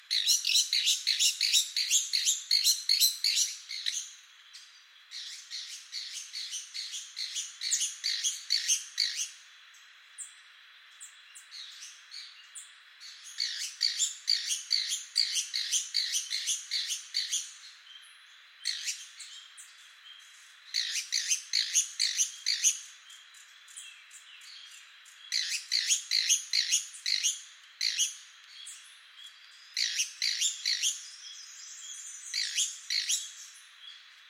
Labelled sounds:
Crested Ant Tanager (Habia cristata)
- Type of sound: call
- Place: Otun Quimbaya, Colombia
- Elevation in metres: 2000
- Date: 2017-01-12 08:30